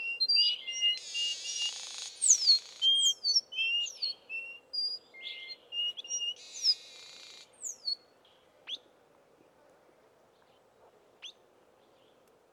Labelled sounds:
Dark-backed Weaver (Ploceus bicolor)
- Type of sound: song
- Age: adult
- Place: Ndlambe Local Municipality (near Lujiko), Western District, Eastern Cape, South Africa
- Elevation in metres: 160
- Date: 2021-02-19 12:30
- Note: Bird singing from a low tree near a wooded valley in mid summer. Towards the end of the sound clip it makes the single note call